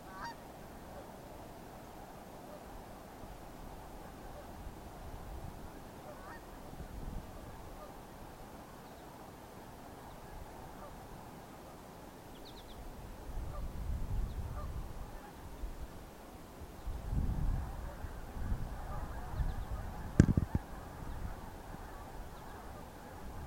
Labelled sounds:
Canada Goose (Branta canadensis)